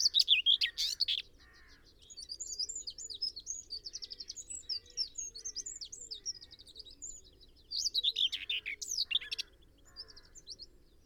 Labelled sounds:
Common Whitethroat (Curruca communis)
- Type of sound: song